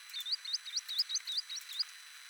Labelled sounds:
Green Sandpiper (Tringa ochropus)
- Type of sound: nocturnal flight call
- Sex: male
- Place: Gap, Hautes-Alpes, Provence-Alpes-Côte d'Azur, France
- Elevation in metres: 750
- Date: 2020-05-02 22:30